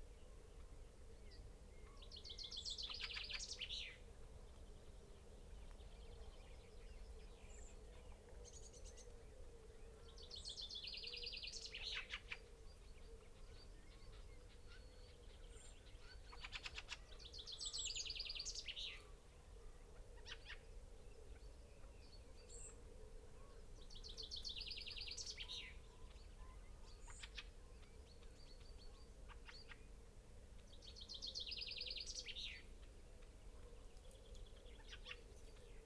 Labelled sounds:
Fieldfare (Turdus pilaris)